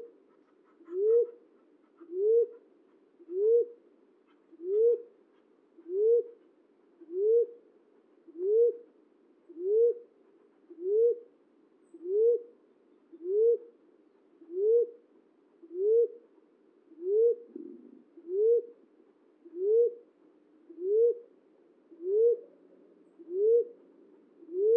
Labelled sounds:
Maroon-chested Ground Dove (Paraclaravis mondetoura)
- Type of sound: song